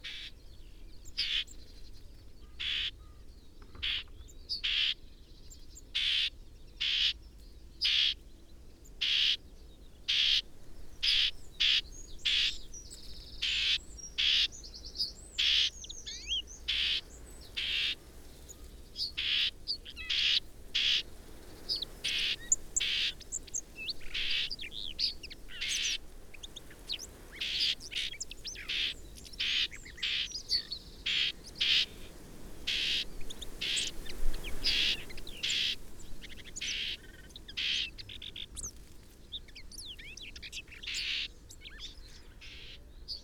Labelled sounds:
Common Whitethroat (Curruca communis)
- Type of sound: call
- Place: Ryedale District (near West Heslerton), North Yorkshire, England, United Kingdom
- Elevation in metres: 170
- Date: 2016-07-07 06:32